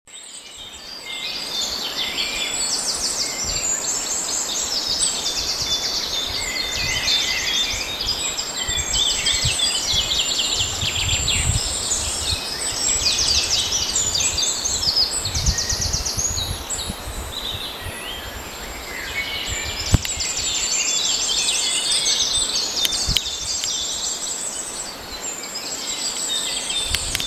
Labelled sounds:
Common Firecrest (Regulus ignicapilla)
- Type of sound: song
- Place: Accettura, Provincia di Matera, Basilicata, Italy
- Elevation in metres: 1000
- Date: 2016-05-08 12:30